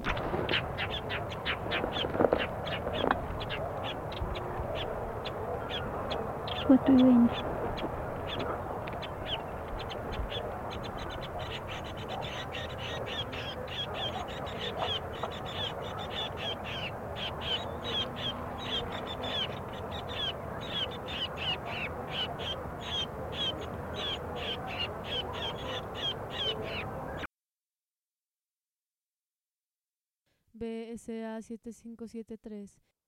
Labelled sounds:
Apolinar's Wren (Cistothorus apolinari)
- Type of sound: call